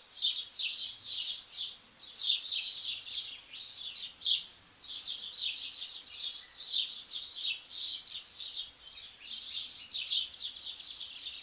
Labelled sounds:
House Sparrow (Passer domesticus)